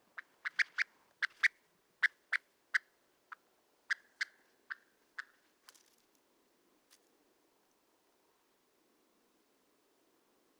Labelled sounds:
European Nightjar (Caprimulgus europaeus)